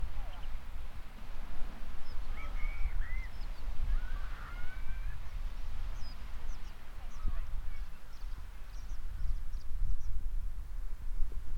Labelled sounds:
Horned Lark (Eremophila alpestris)
- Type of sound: flight call
- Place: Borough of Swale (near Leysdown-on-Sea), Kent, England, United Kingdom
- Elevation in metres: 10
- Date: 2022-01-15 09:30
- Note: 7 flushed from beach and flew over calling